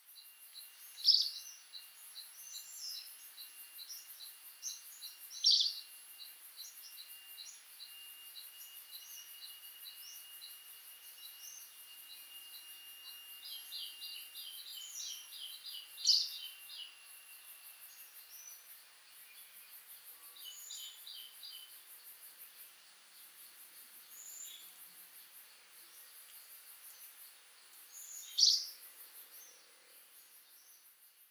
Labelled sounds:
Two-barred Warbler (Phylloscopus plumbeitarsus)
- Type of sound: call
- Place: Phou Phanang (Tun Wealth), Vientiane Prefecture, Laos
- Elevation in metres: 180
- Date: 2020-10-25 08:15
- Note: Same bird as XC599185